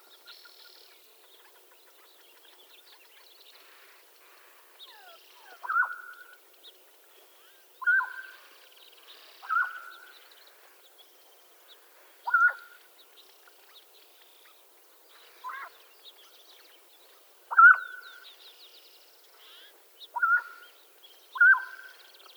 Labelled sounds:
Mountain Quail (Oreortyx pictus)